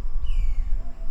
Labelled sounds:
Grey-lined Hawk (Buteo nitidus)
- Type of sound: call
- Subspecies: nitidus
- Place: Isla Santay, Guayas, Ecuador
- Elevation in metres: 10
- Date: 2016-07-18 08:30
- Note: inside a mangrove patch; subspecies assigned by distribution